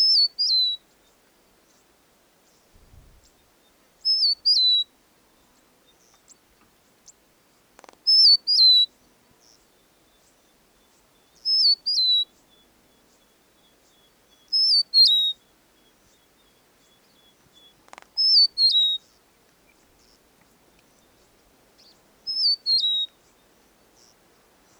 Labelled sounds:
Rufous-naped Lark (Mirafra africana)
- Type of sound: call